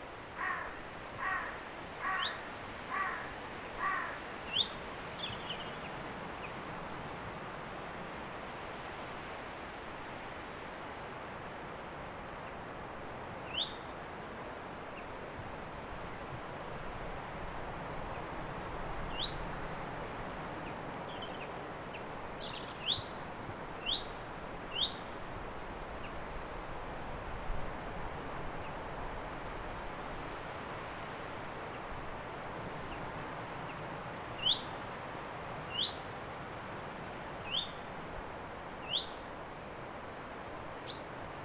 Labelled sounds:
Common Chaffinch (Fringilla coelebs)
- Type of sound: call